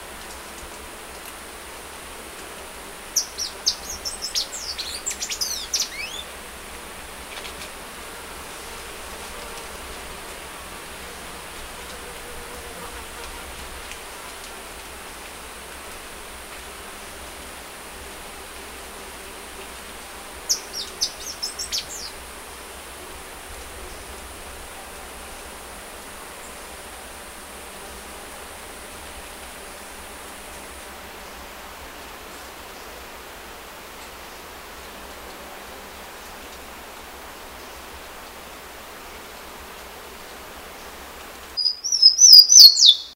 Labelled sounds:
Swainson's Warbler (Limnothlypis swainsonii)
- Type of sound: song
- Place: Schoolhouse Gap Trail, Great Smoky Mountains National Park, Tennessee, United States
- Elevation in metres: 500
- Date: 2012-06-13
- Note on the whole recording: 4th territory male about 300 yards in from the trail head in mixed Rhododendron and deciduous thicket. Sung from the ground while foraging. Fairly quiet so I've amplified the song. I was about 5 meters from the bird, regular song at the end is distorted as I'd had my gain all the way up to catch this quiet song. Only heard a brief snippet of something similar to this once. About 15 minutes after playback of XC103759. The bird had come in to the playback, sang, then moved to the ground and began foraging